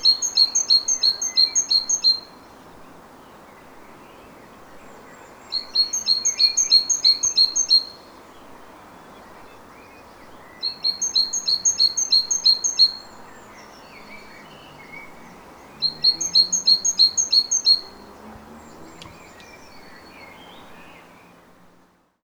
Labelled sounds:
Great Tit (Parus major)
- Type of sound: song